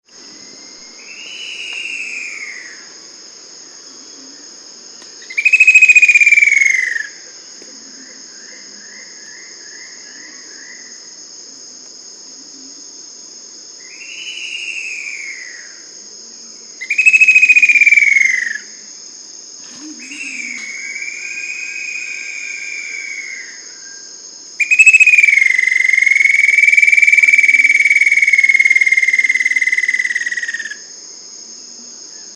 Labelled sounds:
Yellow-billed Kingfisher (Syma torotoro)
- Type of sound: Song
- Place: Salawati Island, Papua Barat, Indonesia
- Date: 2009-07-26
- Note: Duet song